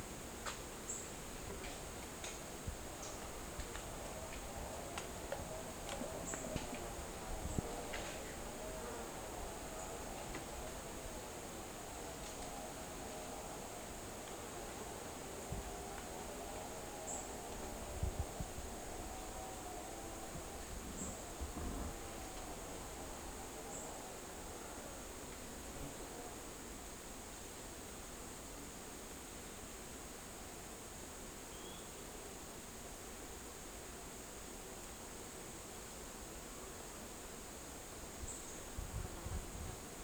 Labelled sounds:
Fiery-throated Fruiteater (Pipreola chlorolepidota)
- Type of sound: call
- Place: Quebrada Mishquiyacu, Moyobamba, San Martin, Peru
- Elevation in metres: 1100
- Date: 2022-11-12 06:30